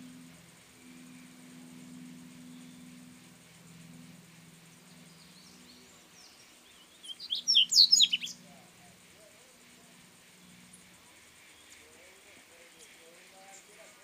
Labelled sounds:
Yellow-bellied Seedeater (Sporophila nigricollis)
- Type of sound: song